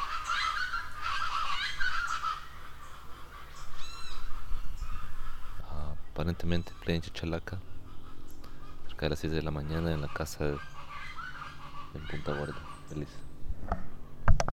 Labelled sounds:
Plain Chachalaca (Ortalis vetula)
- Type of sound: song